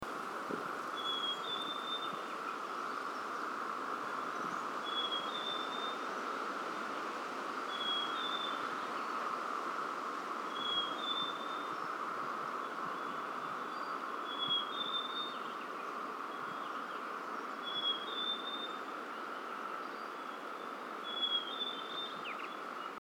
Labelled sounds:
Large Niltava (Niltava grandis)
- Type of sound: song
- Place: Hoang Lien NP, Vietnam
- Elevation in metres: 1700
- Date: 2011-02-24 10:10
- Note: Along the Golden Love Waterfall trail! ID Marc Anderson